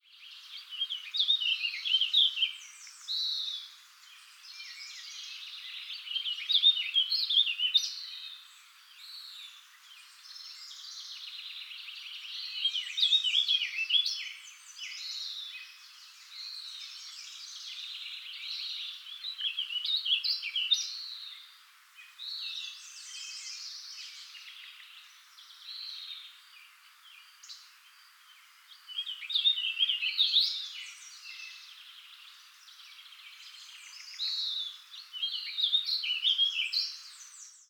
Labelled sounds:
Warbling Vireo (Vireo gilvus)
- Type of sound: song
- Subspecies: gilvus
- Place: Police Point Park, Medicine Hat, Alberta, Canada
- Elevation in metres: 650
- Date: 2016-06-29 07:21